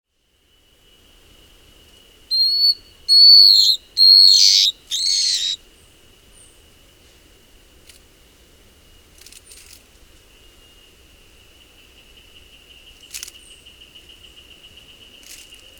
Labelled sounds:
Scaled Antbird (Drymophila squamata)
- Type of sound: song
- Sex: male
- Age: adult
- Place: Tijuca National Park, Rio de Janeiro, RJ, Brazil
- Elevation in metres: 500
- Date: 2020-09-04 10:47
- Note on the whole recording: Cantos emitidos enquanto a ave forrageava